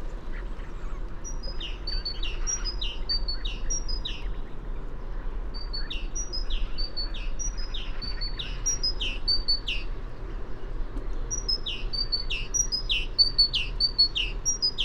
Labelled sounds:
Great Tit (Parus major)
- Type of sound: song